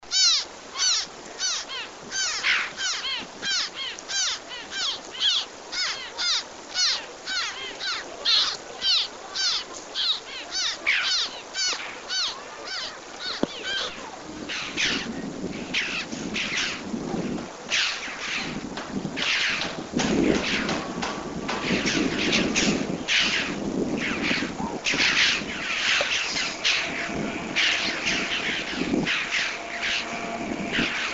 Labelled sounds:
Red-billed Chough (Pyrrhocorax pyrrhocorax)
- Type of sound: call
- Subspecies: barbarus
- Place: Oukaimeden, High Atlas, Morocco
- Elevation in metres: 1600
- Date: 2009-08-11
- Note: A group of about 50 birds milling about a village on the way up